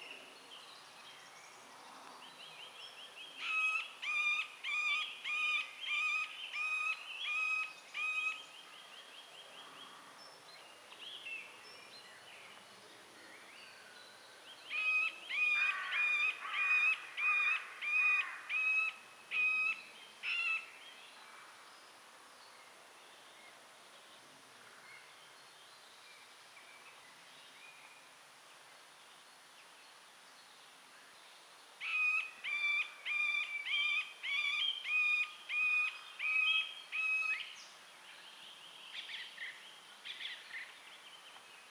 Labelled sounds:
Middle Spotted Woodpecker (Dendrocoptes medius)